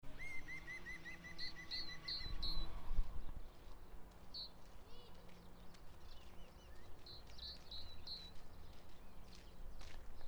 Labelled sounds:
Great Tit (Parus major)
- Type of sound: song
- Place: Área Metropolitalitana y Corredor del Henares (near Madrid), Madrid, Comunidad de Madrid, Spain
- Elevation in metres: 650
- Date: 2018-03-18 09:30
- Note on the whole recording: Recorded on a Tascam DR-05 using a Polsen SCL-1075 microphone, amplified on GarageBand. Individual singing in noisy, urban environment from mid-story on pine tree. Overcast, cool day. Lawn equipment and passers by can be heard in background